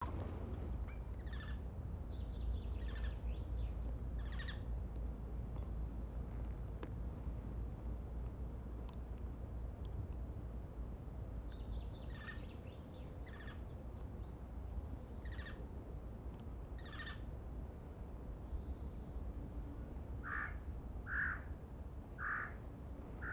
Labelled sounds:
Eurasian Jay (Garrulus glandarius)
- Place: Mykolaiv, Mykolaivs'kyi district, L'vivs'ka oblast, Ukraine
- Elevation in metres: 280
- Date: 2023-03-19 12:30